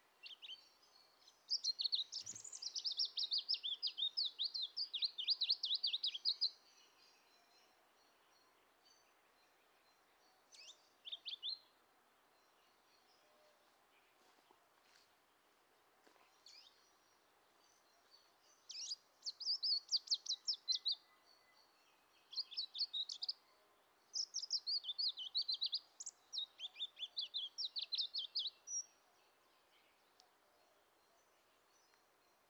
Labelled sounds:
Pallas's Leaf Warbler (Phylloscopus proregulus)
- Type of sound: song